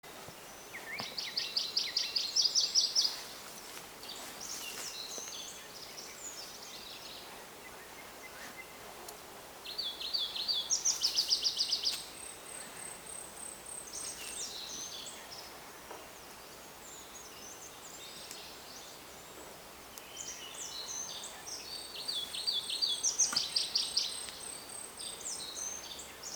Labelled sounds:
Pallas's Leaf Warbler (Phylloscopus proregulus)
- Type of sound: song
- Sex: male
- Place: Mikhaylovskiy rayon, Primorskiy kray, Russian Federation
- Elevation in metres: 170
- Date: 2015-05-01 08:00